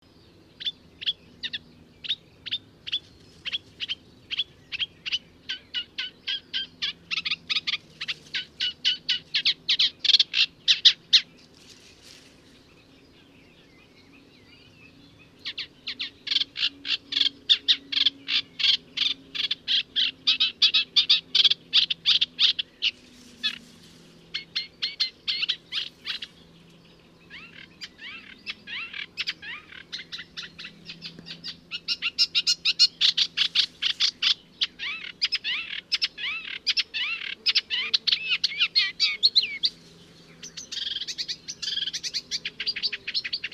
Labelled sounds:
Eurasian Reed Warbler (Acrocephalus scirpaceus)
- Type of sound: song
- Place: Kallnach BE, Switzerland
- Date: 2007-06-09